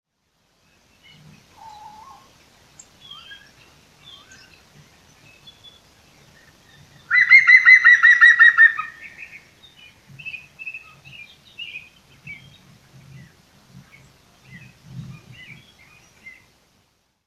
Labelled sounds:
European Green Woodpecker (Picus viridis)
- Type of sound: call
- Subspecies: karelini
- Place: Piotitsa, Strelcha, Pazardzhik Province, Bulgaria
- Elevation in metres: 600
- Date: 2017-02-26 16:09